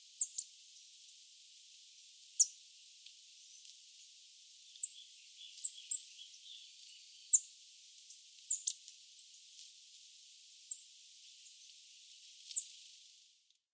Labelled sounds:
Brassy-breasted Tanager (Tangara desmaresti)
- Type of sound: call
- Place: Itatiaia National Park - Agulhas Negras road, Brazil
- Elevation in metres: 1800
- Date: 2015-12-17 14:20